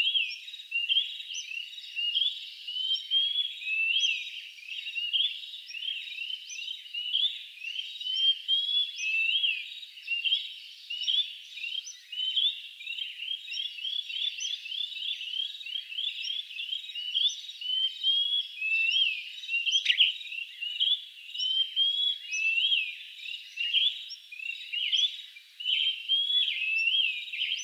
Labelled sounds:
Greater Pewee (Contopus pertinax)
- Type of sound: dawn song